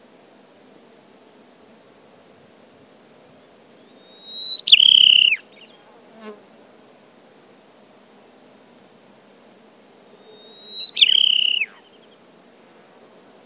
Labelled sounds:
African Rock Pipit (Anthus crenatus)
- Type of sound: song